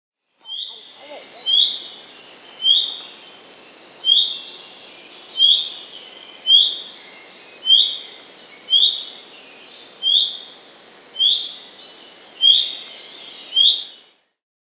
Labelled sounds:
Common Chaffinch (Fringilla coelebs)
- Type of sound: alarm call
- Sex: male
- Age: adult
- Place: Delémont, Delémont, Jura, Switzerland
- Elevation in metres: 900
- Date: 2020-05-21 16:03